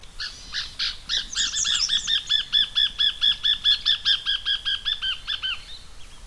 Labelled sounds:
White-whiskered Spinetail (Synallaxis candei)
- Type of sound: song
- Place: Quibor - Sanare road, Lara, Venezuela
- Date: 2000-08-06 08:00
- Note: ID certainty 100%. (Archiv. tape 115 side B track 27 seq. A)